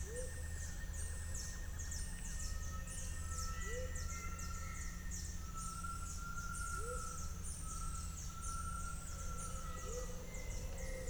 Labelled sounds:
Great Tinamou (Tinamus major)
- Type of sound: song